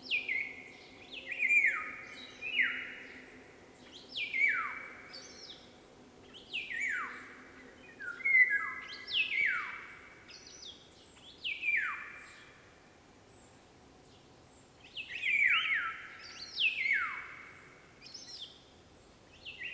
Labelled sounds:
Eurasian Golden Oriole (Oriolus oriolus)